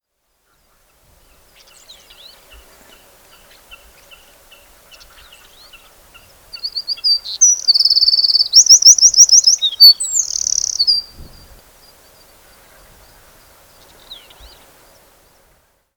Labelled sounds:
Eurasian Wren (Troglodytes troglodytes)
- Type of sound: song
- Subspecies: hirtensis
- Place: Hirta, St Kilda, United Kingdom
- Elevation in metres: 20
- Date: 2018-06-03 07:00